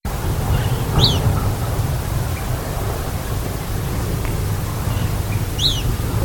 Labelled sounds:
Southern Scrub Flycatcher (Sublegatus modestus)
- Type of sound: call
- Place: Rosário Oeste, Mato Grosso, Brazil
- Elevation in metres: 200
- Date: 2013-08-03 09:00